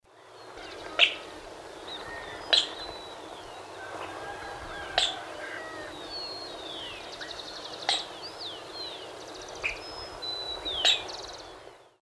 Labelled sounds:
Andean Coot (Fulica ardesiaca)
- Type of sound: call
- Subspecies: atrura
- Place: Chimborazo: Laguna de Colta, Ecuador
- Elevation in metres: 3300
- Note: Moore et al. 2013: Bird Sounds of Ecuador DVD Adult with 2 chicks